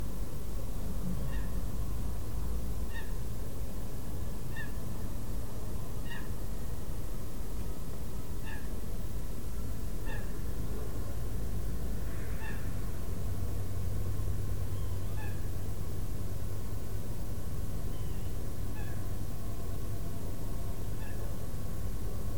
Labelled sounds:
Eurasian Coot (Fulica atra)
- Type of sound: flight call, nocturnal flight call
- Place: Great Britain (near Hunmanby), North Yorkshire, England, United Kingdom
- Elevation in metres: 60
- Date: 2021-02-27 23:12